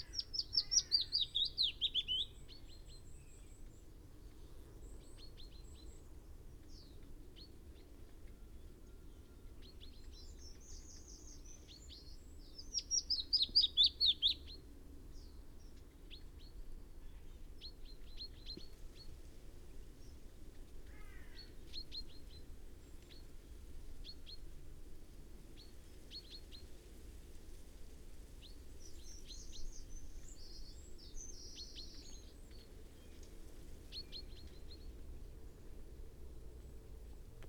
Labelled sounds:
Willow Warbler (Phylloscopus trochilus)
- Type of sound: song